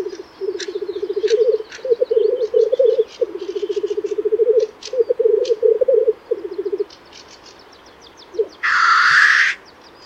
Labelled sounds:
Black Grouse (Lyrurus tetrix)
- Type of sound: song